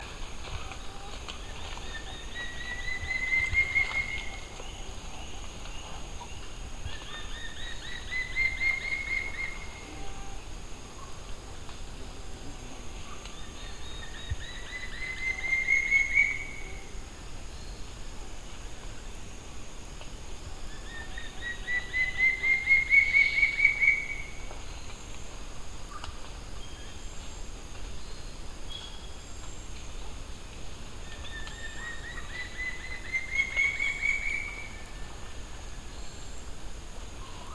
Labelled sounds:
Undulated Antshrike (Frederickena unduliger)
- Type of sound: song
- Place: Moises trail, Sao Gabriel da Cachoeira, Amazonas, Brazil
- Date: 2006-07-23 07:15
- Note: ID certainty 100%. (Archiv. tape 393 side B track 18 seq. B)